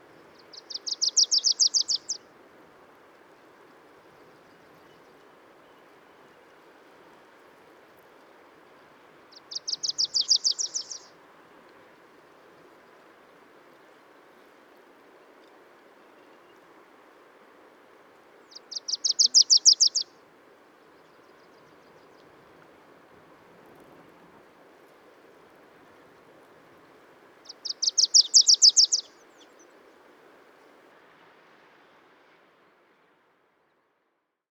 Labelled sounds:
Wilson's Warbler (Cardellina pusilla)
- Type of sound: song